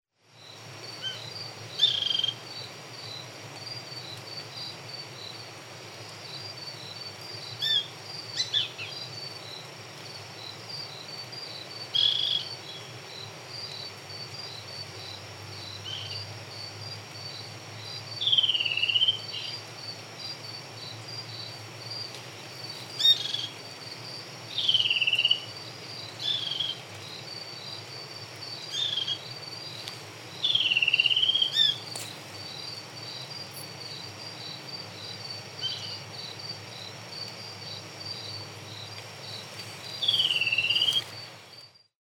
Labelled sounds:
Trilling Gnatwren (Ramphocaenus melanurus)
- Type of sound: call
- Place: Los Tarrales, Guatemala
- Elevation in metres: 800
- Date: 2008-10-07